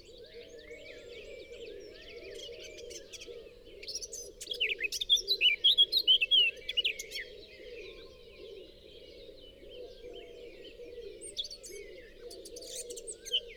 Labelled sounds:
Eurasian Blackcap (Sylvia atricapilla)
- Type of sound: song